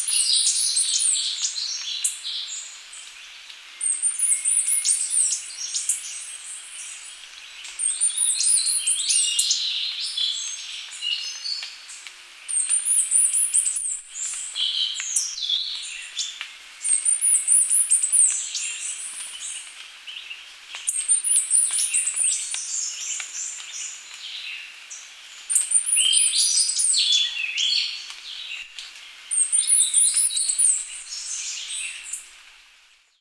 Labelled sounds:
Chestnut-capped Brushfinch (Arremon brunneinucha)
- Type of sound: song